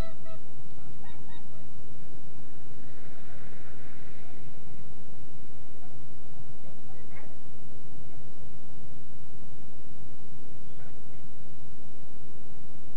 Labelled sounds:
Whooper Swan (Cygnus cygnus)
- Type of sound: nocturnal flight call